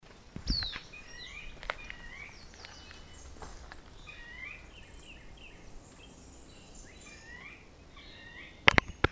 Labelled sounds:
Ruddy Foliage-gleaner (Clibanornis rubiginosus)
- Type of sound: call
- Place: RN Güisayote, Ocotepeque, Honduras
- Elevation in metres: 2100
- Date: 2016-04-09 08:00